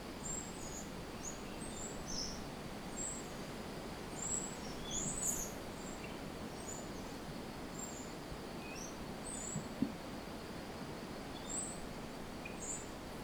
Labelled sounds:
Palm Lorikeet (Vini palmarum)
- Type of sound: call
- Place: Espiritu Santo (near Nokowula), Sanma Province, Vanuatu
- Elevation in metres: 1300
- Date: 2021-08-31 8:37